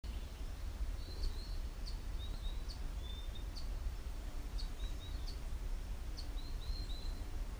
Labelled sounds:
Plain-capped Starthroat (Heliomaster constantii)
- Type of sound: call
- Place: University of Georgia, Costa Rica
- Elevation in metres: 1100
- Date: 2017-09-09 09:00